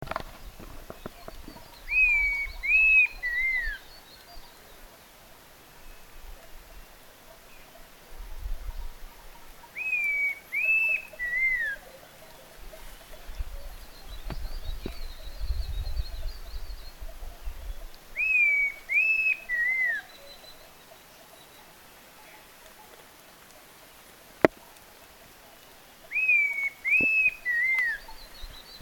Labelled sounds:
Chinese Babax (Pterorhinus lanceolatus)
- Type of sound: song
- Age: adult
- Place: Namhsan, Kyaukme, Shan, Myanmar
- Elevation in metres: 1700
- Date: 2023-05-27 10:30